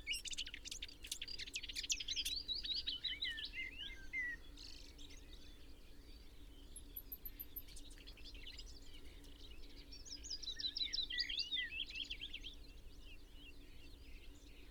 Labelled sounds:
Lesser Whitethroat (Curruca curruca)
- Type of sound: song